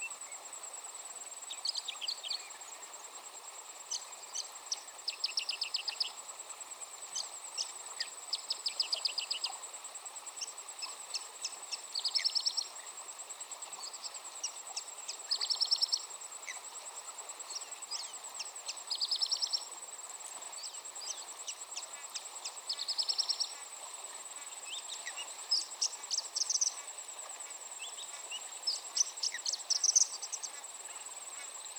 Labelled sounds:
Horsfield's Bush Lark (Mirafra javanica)
- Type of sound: song
- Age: adult
- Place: Roebuck Plains, Shire of Broome, Western Australia, Australia
- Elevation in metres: 10
- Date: 2023-01-14 06:40